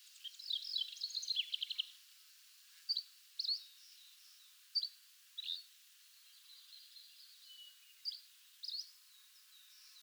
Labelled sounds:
American Dusky Flycatcher (Empidonax oberholseri)
- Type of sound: song